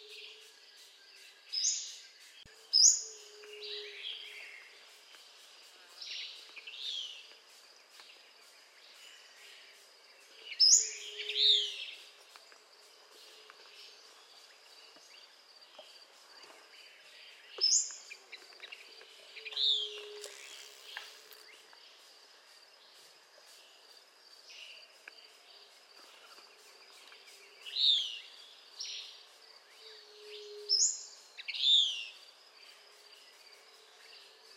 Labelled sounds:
Pacific-slope Flycatcher (Empidonax difficilis)
- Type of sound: call